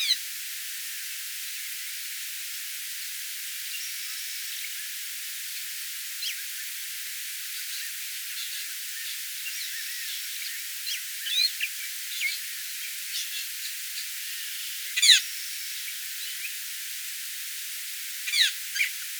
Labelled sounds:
Austral Blackbird (Curaeus curaeus)
- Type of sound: song